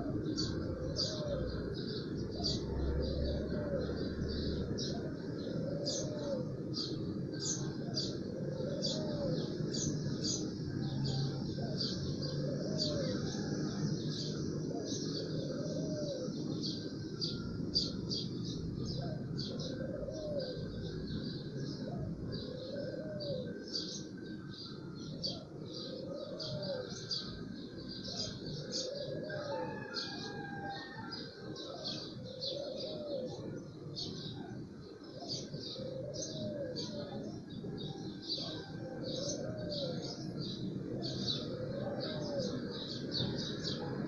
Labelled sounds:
African Collared Dove (Streptopelia roseogrisea)
- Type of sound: song